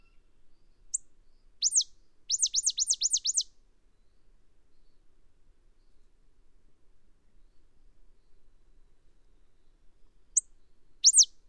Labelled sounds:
Bridled Sparrow (Peucaea mystacalis)
- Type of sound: song
- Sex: male
- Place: Canion del Sabino, Santa MAria Tecomavaca, Mexico
- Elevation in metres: 700
- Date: 2013-07-12 09:00
- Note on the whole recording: Tascam DR05 et Parabole Telinga mono - Normalized with Audacity. Mexico, Tecomavaca le 12 juillet 2013